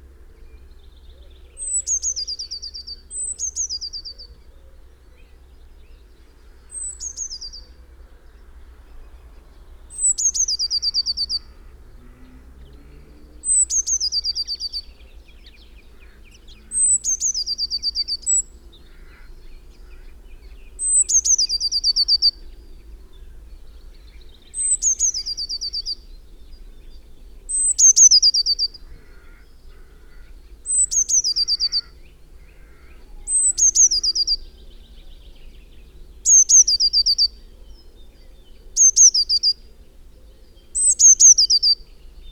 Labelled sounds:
Eurasian Blue Tit (Cyanistes caeruleus)
- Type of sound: call